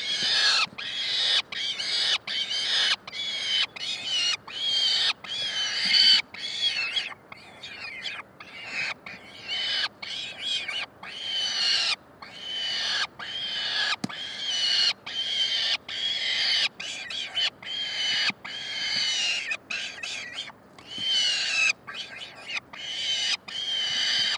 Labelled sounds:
Peregrine Falcon (Falco peregrinus)
- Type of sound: begging call